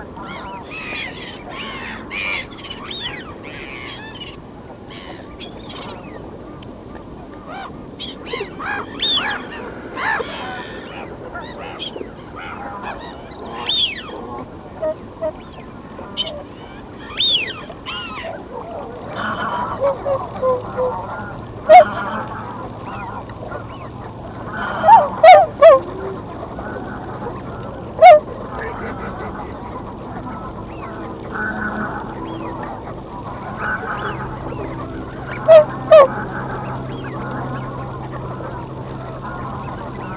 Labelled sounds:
Tundra Swan (Cygnus columbianus)